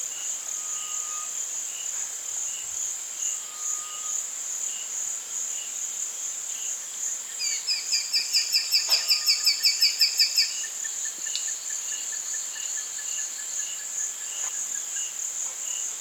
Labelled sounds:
Little Sparrowhawk (Accipiter minullus)
- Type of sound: call